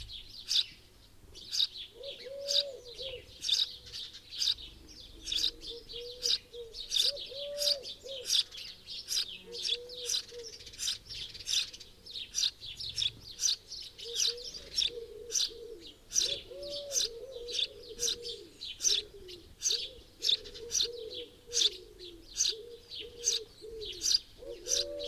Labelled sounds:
Eurasian Tree Sparrow (Passer montanus)
- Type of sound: call
- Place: Ryedale District (near Helperthorpe), North Yorkshire, England, United Kingdom
- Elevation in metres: 80
- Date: 2014-07-13 06:29